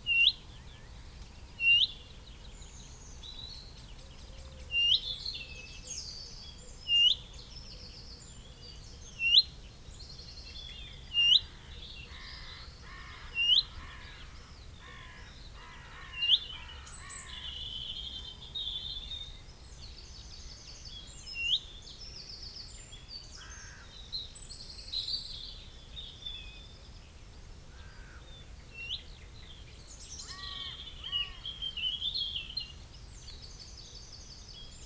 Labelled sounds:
Willow Warbler (Phylloscopus trochilus)